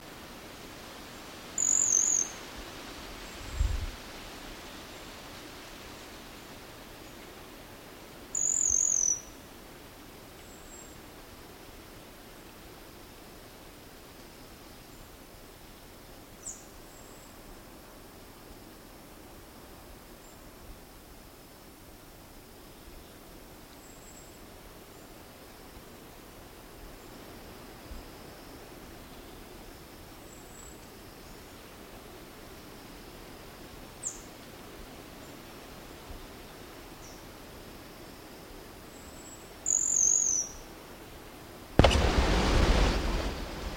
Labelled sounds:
Sulawesi Bush Warbler (Locustella castanea)
- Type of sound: song
- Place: Sulawesi; Lore Lindu NP, on the road to Anaso, Indonesia
- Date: 2000-04-05
- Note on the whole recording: Previously published on AVoCet as AV4867. Certainty: 100%. ID determined by: seen; calls made by what appears to be Chestnut-backed Bush-warbler, very different call to the other call but the bird looks pretty much the same so I assume it's the same species. GPS: GeoHack